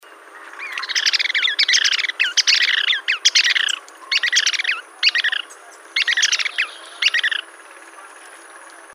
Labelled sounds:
Lesser Wagtail-Tyrant (Stigmatura napensis)
- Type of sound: song
- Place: River Island opposite Iquitos, Loreto, Peru
- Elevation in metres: 100
- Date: 2009-12-30 07:20